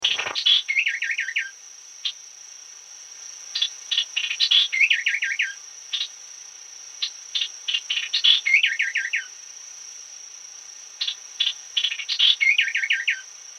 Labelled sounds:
Marsh Babbler (Pellorneum palustre)
- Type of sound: song
- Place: Dibru Saikhowa, India